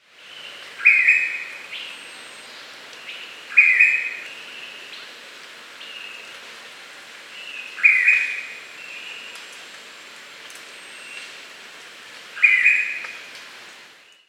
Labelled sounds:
Blue Pitta (Hydrornis cyaneus)
- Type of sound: call
- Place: KM 16-18, Kaengkrachan NP, Thailand
- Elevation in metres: 380
- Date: 2014-07-25 06:00